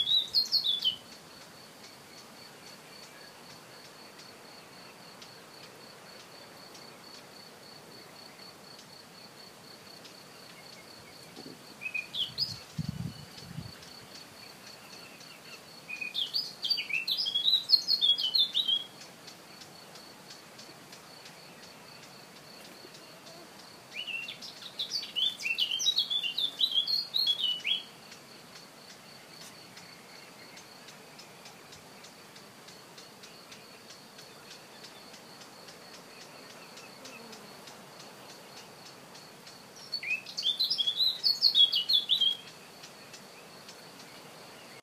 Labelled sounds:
Eurasian Blackcap (Sylvia atricapilla)
- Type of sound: song